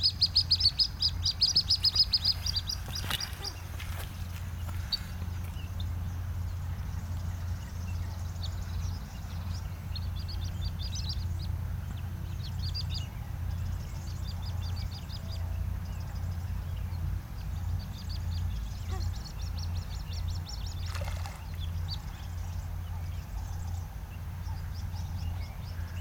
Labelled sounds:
Little Grebe (Tachybaptus ruficollis)